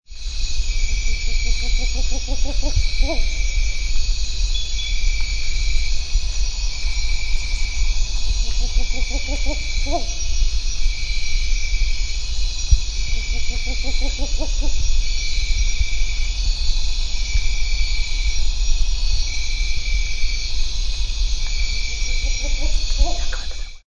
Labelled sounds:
Black-banded Owl (Strix huhula)
- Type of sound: song
- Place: Amazon Manu Lodge, Madre de Dios, Peru
- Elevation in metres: 260
- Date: 2010-08-06 18:45
- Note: After playback of Mottled Owl